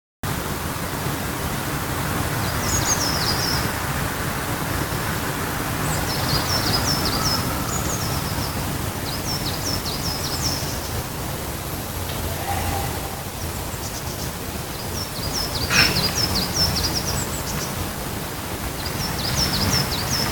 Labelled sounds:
Coal Tit (Periparus ater)
- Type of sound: song
- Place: Arrondissement de Lille (near Villeneuve-d'Ascq), Nord, Hauts-de-France, France
- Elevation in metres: 40
- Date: 2022-01-14 14:15